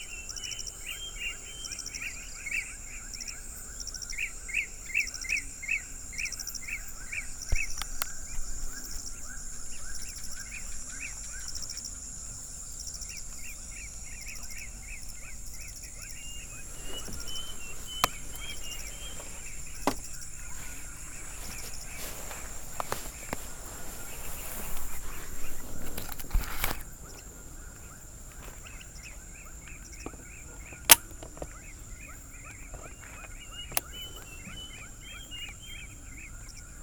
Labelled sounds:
Blue-tailed Bee-eater (Merops philippinus)
- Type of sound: call
- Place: Pipeline Road, Brunei
- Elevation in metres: 20
- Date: 2019-03-25 17:00